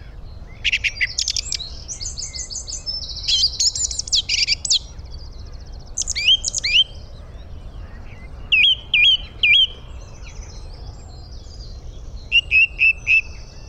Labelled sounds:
Song Thrush (Turdus philomelos)
- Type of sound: song